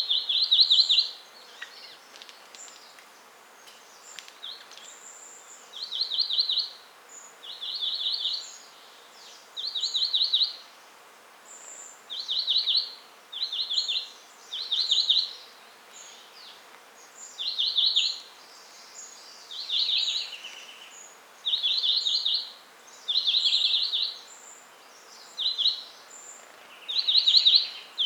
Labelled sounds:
Green Shrike-babbler (Pteruthius xanthochlorus)
- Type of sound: song